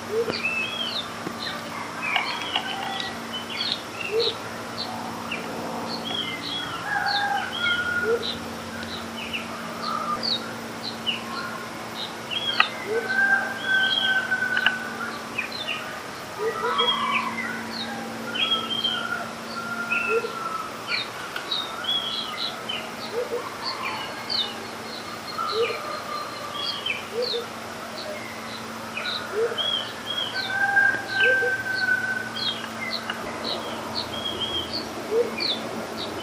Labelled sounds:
White-rumped Swallow (Tachycineta leucorrhoa)
- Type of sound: flight call, song
- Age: adult
- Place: Reserva do Setor Sítio de Recreio Caraíbas-Goiânia, Goiás, Brazil
- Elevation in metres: 750
- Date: 2020-10-07 5:23